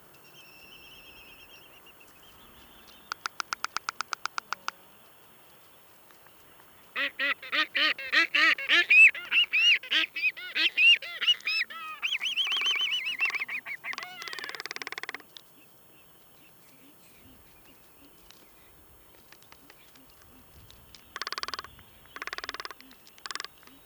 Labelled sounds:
Black-footed Albatross (Phoebastria nigripes)
- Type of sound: call